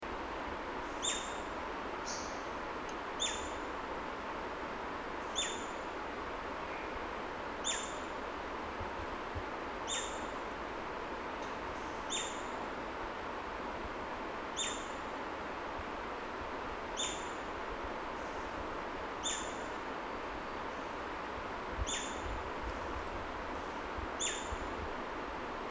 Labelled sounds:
Russet-winged Spadebill (Platyrinchus leucoryphus)
- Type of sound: call
- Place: Caraguatatuba, Caraguatatuba, São Paulo, Brazil
- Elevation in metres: 70
- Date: 2022-06-12 16:30